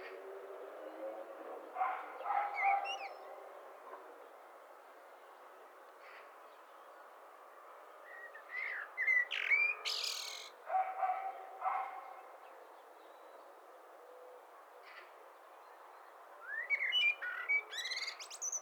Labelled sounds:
Common Blackbird (Turdus merula)
- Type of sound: song